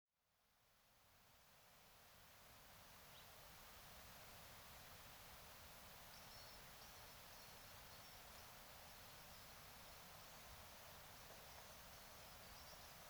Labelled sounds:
White-rumped Swift (Apus caffer)
- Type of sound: begging call
- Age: adult, juvenile
- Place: Córdoba (near Santa María de Trassierra), Córdoba, Andalucía, Spain
- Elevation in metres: 360
- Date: 2021-08-06
- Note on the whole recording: Ubicación exacta no revelada por seguridad de las aves. esta pareja de vencejo cafre está criando en un nido usurpado de golondrina dáurica que se ubica en un túnel de drenaje de carretera. El hábitat consiste en una zona de sierra escarpada y rocosa parcialmente cubierta de pinos, encinas y matorral mediterráneo. Uno de los adultos entra a alimentar a los pollos y además de las llamadas de petición de éstos podemos oír el zumbido de las alas del progenitor al entrar y salir del nido